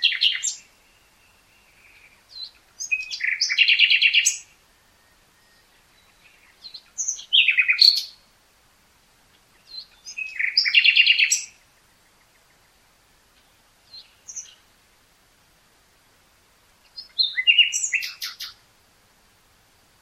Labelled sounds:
Common Nightingale (Luscinia megarhynchos)
- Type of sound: song